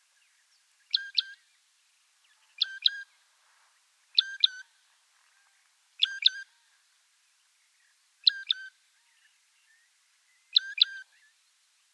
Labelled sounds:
Loggerhead Shrike (Lanius ludovicianus)
- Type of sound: song